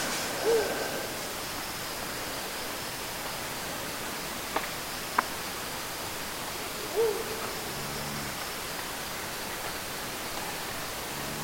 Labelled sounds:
African Wood Owl (Strix woodfordii)
- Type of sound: call
- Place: Dibililo camp, Mafwemiro forest, Mpwapwa, Dodoma Region, Tanzania
- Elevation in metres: 1972
- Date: 2019-06-05 05:53